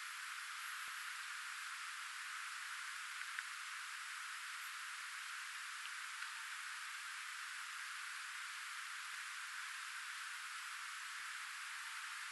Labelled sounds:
Tawny Owl (Strix aluco)
- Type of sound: call